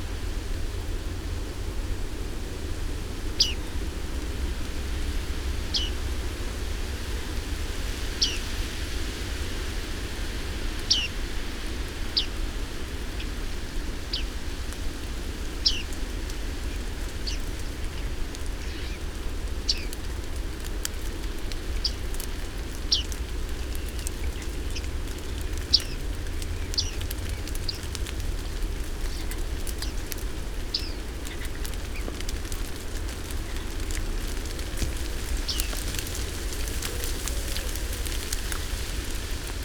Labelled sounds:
Bearded Reedling (Panurus biarmicus)